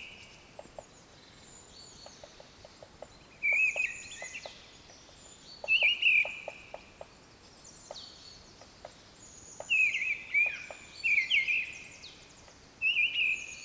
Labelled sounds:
Mistle Thrush (Turdus viscivorus)
- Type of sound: song